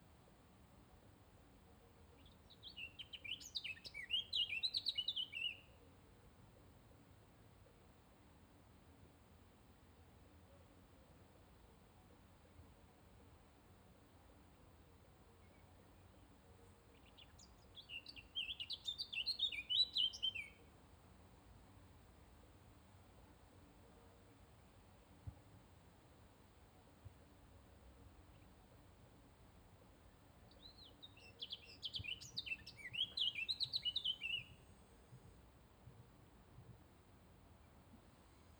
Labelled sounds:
Eurasian Blackcap (Sylvia atricapilla)
- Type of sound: song
- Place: Aftonvägen, Tullinge, Stockholm, Sverige, Sweden
- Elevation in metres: 60
- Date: 2023-07-08 15:00